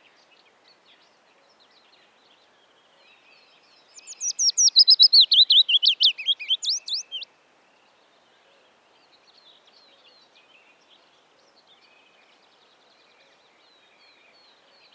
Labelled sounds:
Willow Warbler (Phylloscopus trochilus)
- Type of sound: song